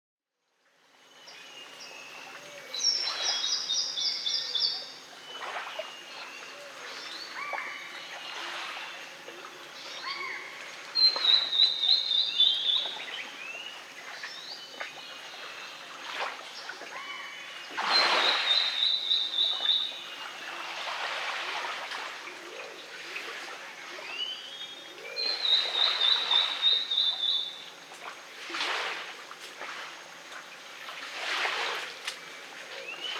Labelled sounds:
Yellow-bellied Longbill (Toxorhamphus novaeguineae)
- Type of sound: song
- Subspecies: novaeguineae
- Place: near Marandan Weser, Batanta, Indonesia
- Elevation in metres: 30
- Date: 2019-08-24 09:00